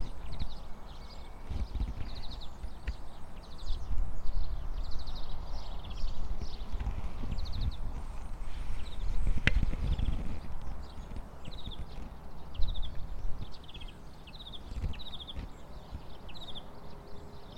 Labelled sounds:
European Greenfinch (Chloris chloris)
- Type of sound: song
- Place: Tarragonès (near Cambrils), Tarragona, Catalunya, Spain
- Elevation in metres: 30
- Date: 2020-05-15 08:30